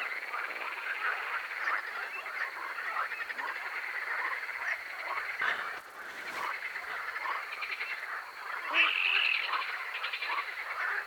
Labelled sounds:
Water Rail (Rallus aquaticus)
- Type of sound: call